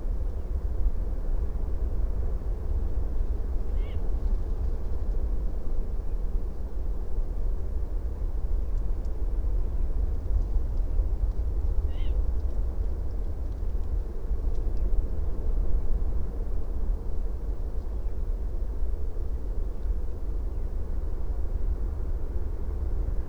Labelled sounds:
Short-eared Owl (Asio flammeus)
- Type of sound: nocturnal flight call
- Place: Tacumshin Lake (East End), County Wexford, Ireland
- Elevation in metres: 0
- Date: 2022-12-02 05:00